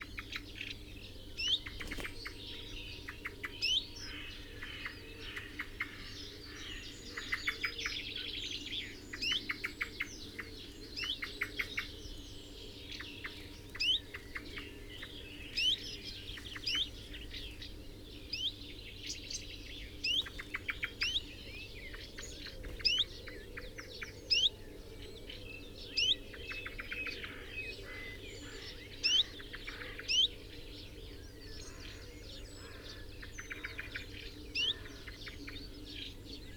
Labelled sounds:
Common Chiffchaff (Phylloscopus collybita)
- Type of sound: call
- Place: Ryedale District (near Helperthorpe), North Yorkshire, England, United Kingdom
- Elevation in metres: 80
- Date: 2017-05-27 04:59
- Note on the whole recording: Chiffchaff call ... not filtered ... parabolic ... background noise ... bird visiting nest site